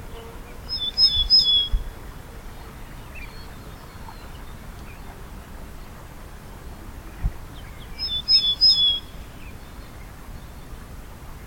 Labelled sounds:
Cretzschmar's Bunting (Emberiza caesia)
- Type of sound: song